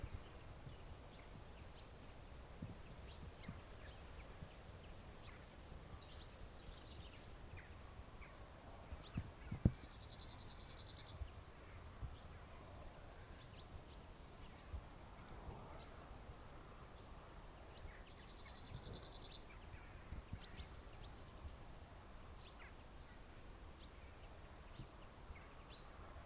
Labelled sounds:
Dunnock (Prunella modularis)
- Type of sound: alarm call
- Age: adult
- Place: Arrondissement de Mortagne-au-Perche (near Verrières), Orne, Normandy, France
- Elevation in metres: 140
- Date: 2021-11-01 10:04